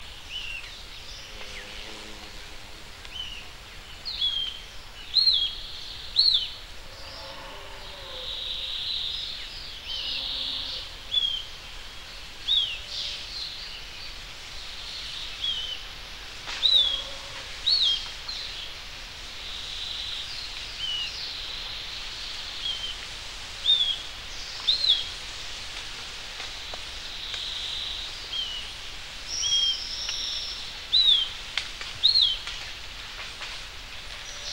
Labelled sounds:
Grey-crowned Flatbill (Tolmomyias poliocephalus)
- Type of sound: song
- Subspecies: klagesi
- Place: Tucupita area, Delta Amac, Venezuela
- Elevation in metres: 20
- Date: 2003-08-03 08:30
- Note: ID certainty 100%. (Archiv. tape 175 side B track 9 seq. A)